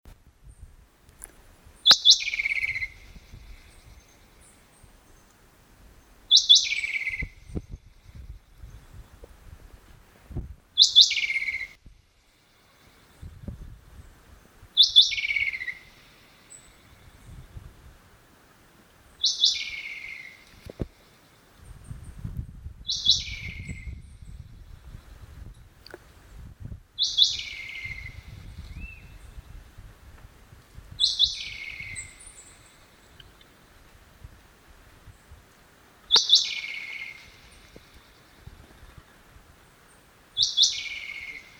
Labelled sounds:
Jamaican Vireo (Vireo modestus)
- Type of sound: song
- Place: Ecclesdown Rd, Jamaica
- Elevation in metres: 300
- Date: 2018-02-16 13:00